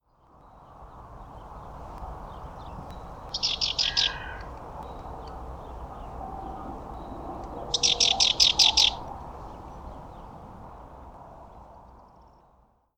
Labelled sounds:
Sardinian Warbler (Curruca melanocephala)
- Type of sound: call
- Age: adult
- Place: Castrovillari, Province of Cosenza, Calabria, Italy
- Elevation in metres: 480
- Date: 2022-05-04 17:36